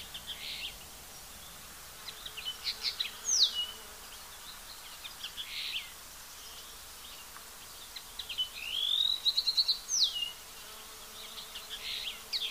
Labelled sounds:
Common Linnet (Linaria cannabina)